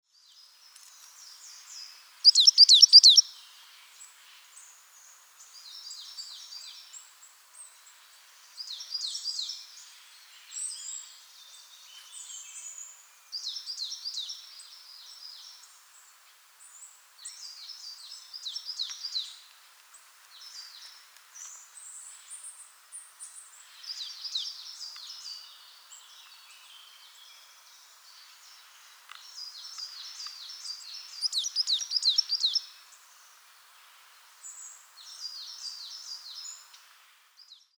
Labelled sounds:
Coal Tit (Periparus ater)
- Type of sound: call
- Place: Hilvarenbeek, Hilvarenbeek, Noord-Brabant, Netherlands
- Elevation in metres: 20
- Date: 2019-07-18 07:00
- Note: two birds calling